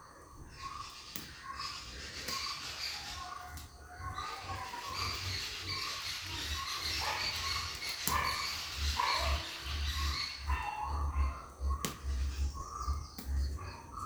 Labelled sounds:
Jungle Babbler (Argya striata)
- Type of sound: song
- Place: Ernakulam (near Ayyampuzha), Kerala, India
- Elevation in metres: 60
- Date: 2023-11-13 08:30